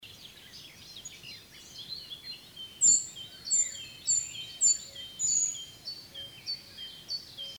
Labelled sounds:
Eurasian Treecreeper (Certhia familiaris)
- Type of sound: call
- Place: Gurre Sø, Denmark
- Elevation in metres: 10
- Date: 1982-05-25
- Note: Tape ref. 1B 23-24